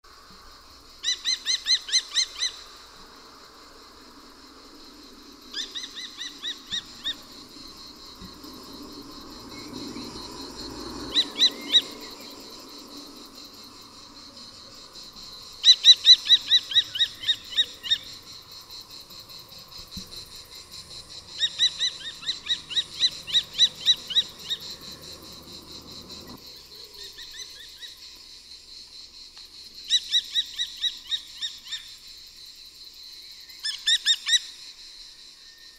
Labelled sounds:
Common Kestrel (Falco tinnunculus)
- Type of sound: call, flight call
- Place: Amendolara, Province of Cosenza, Calabria, Italy
- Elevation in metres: 220
- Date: 2013-07-11 17:35